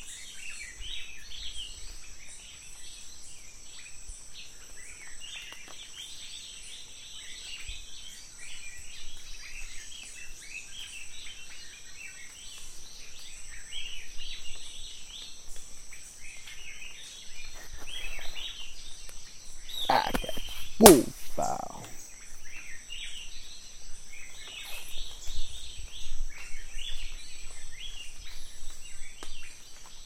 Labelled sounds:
Swainson's Thrush (Catharus ustulatus)